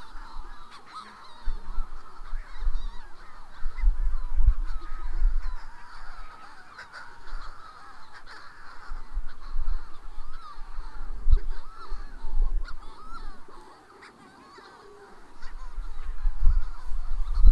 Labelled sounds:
Manx Shearwater (Puffinus puffinus)